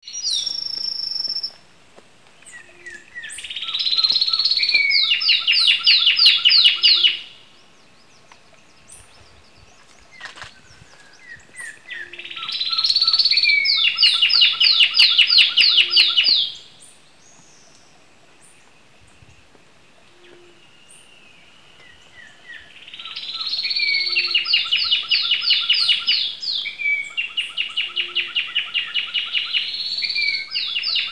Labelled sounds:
Sepia-brown Wren (Cinnycerthia olivascens)
- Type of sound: dawn song, song
- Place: Bellavista Cloud Forest Reserve, Ecuador
- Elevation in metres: 2200
- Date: 2019-10-24 07:00